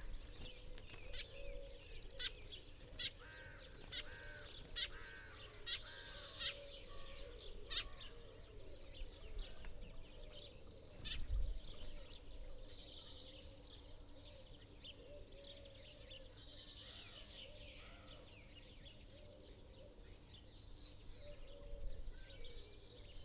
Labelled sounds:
Eurasian Tree Sparrow (Passer montanus)
- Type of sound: call